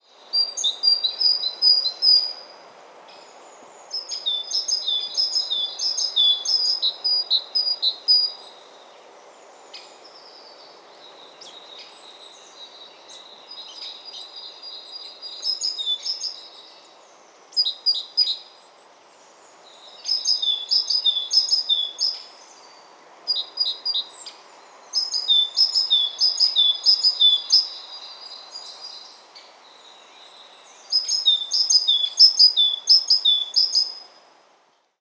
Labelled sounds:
Great Tit (Parus major)
- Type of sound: song
- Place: Cordes-sur-Ciel, Tarn, Occitanie, France
- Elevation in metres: 170
- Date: 2020-01-29 12:00